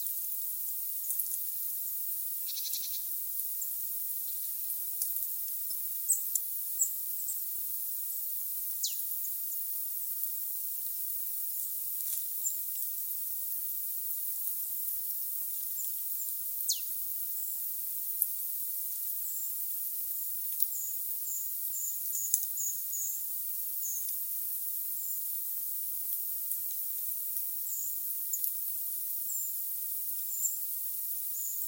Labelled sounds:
Marsh Tit (Poecile palustris)
- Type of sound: call